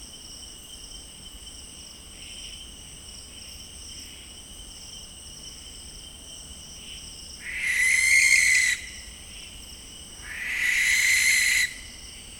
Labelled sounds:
Western Barn Owl (Tyto alba)
- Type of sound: call